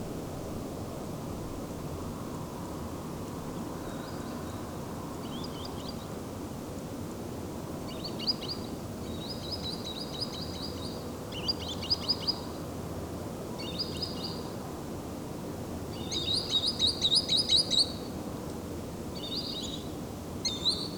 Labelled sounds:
Green Sandpiper (Tringa ochropus)
- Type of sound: nocturnal flight call
- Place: Moeskroen, Henegouwen, Waals Gewest, Belgium
- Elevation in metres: 30
- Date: 2020-04-05 03:30